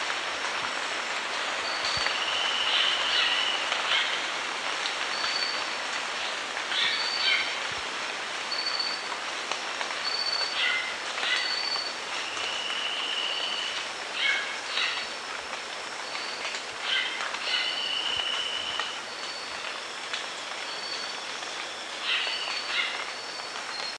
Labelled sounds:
White-necked Thrush (Turdus albicollis)
- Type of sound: call